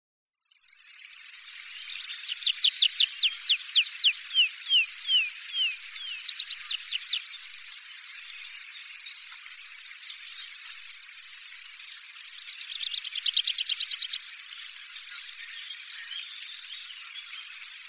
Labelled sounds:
Tree Pipit (Anthus trivialis)
- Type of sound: song
- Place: Houffalize, Luxembourg, Walloon Region, Belgium
- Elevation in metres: 400
- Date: 2011-04-24 15:00